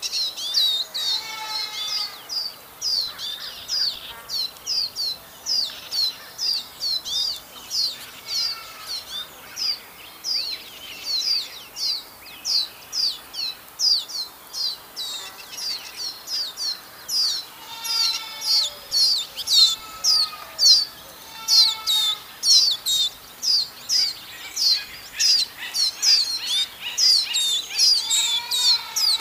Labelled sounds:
Lesser Goldfinch (Spinus psaltria)
- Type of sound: begging call